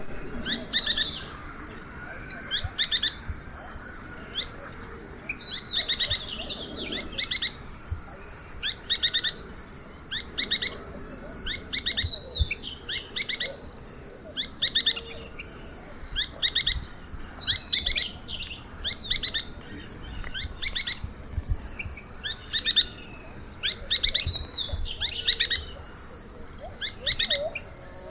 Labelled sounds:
Spix's Spinetail (Synallaxis spixi)
- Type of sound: song
- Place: Jacareí, São Paulo, Brazil
- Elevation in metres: 700
- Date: 2017-01-04 08:30